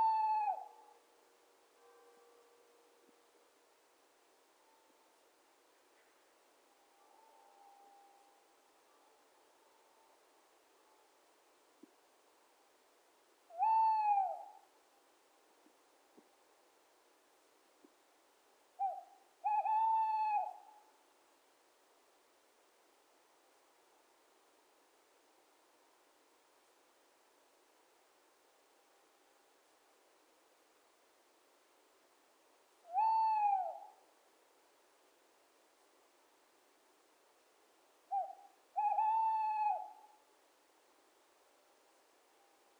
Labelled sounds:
Tawny Owl (Strix aluco)
- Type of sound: song